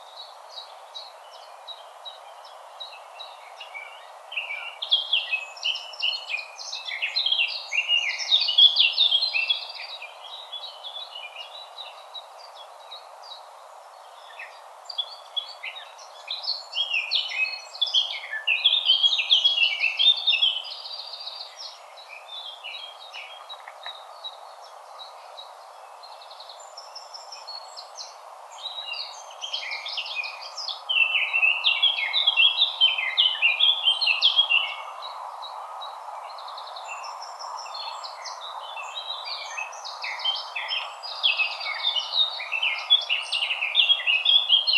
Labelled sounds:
Eurasian Blackcap (Sylvia atricapilla)
- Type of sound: song